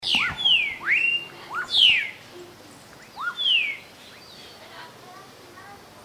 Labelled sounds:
Melodious Blackbird (Dives dives)
- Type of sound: song
- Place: Chinandega, Chinandega, Nicaragua
- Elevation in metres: 60
- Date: 2015-09-02 07:00